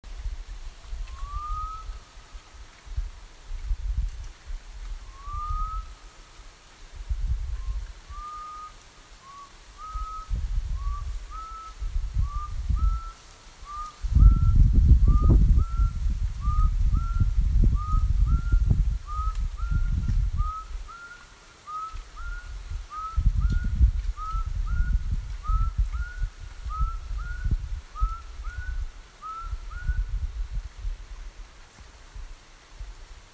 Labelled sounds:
Sichuan Partridge (Arborophila rufipectus)
- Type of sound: call
- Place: Yibin Shi, Sichuan Sheng, China
- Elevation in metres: 1400
- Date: 2019-02-17 09:30